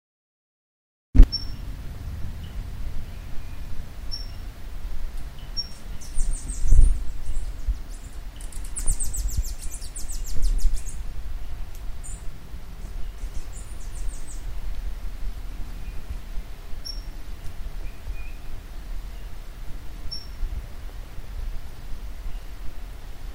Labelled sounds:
Tyrian Metaltail (Metallura tyrianthina)
- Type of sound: call, song
- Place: Buenavista, Boyacá, Colombia
- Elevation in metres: 2600
- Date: 2014-02-25 04:30